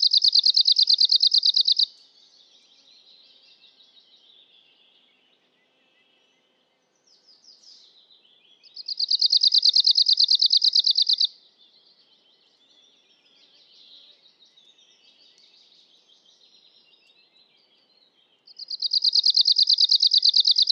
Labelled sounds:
Arctic Warbler (Phylloscopus borealis)
- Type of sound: song